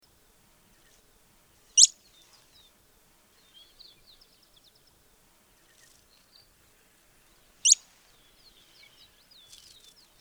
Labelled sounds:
Sharp-billed Canastero (Asthenes pyrrholeuca)
- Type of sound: call
- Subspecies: sordida
- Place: Sierra Baguales, XII Region, Chile
- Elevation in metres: 850
- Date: 2012-11-15 08:00
- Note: calls from one of a pair moving through some short bushes in partly open Patagonian steppe